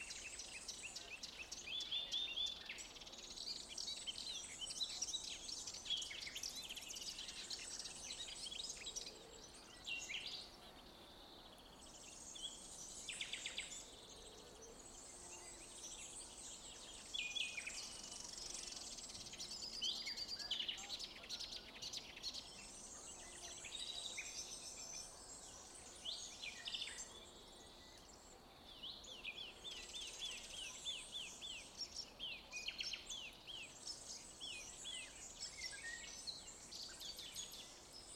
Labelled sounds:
Melodious Warbler (Hippolais polyglotta)
- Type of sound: song
- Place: Montsià (near Amposta), Tarragona, Catalunya, Spain
- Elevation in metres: 10
- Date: 2022-05-23 07:30